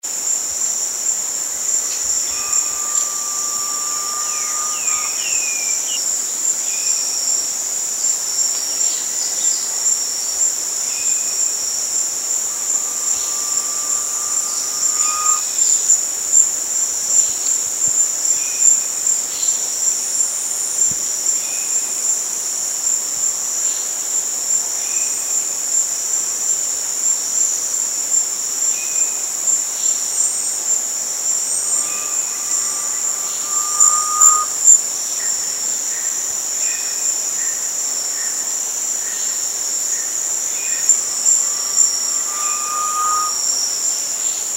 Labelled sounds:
Black-crowned Pitta (Erythropitta ussheri)
- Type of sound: song
- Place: Borneo Rainforest Lodge, Danum Valley, Sabah, Borneo, Malaysia
- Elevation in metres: 300
- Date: 2009-08-10 17:00
- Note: Bird perched up about 20m off the ground